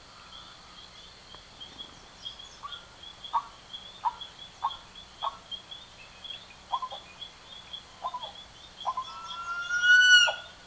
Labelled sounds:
Cauca Guan (Penelope perspicax)